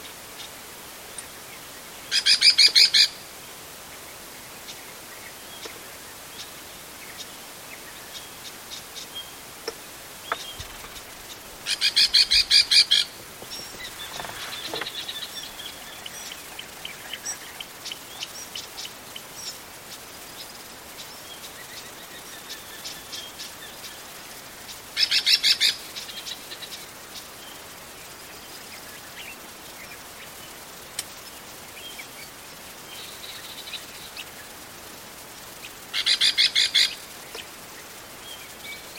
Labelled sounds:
Cardinal Woodpecker (Dendropicos fuscescens)
- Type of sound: call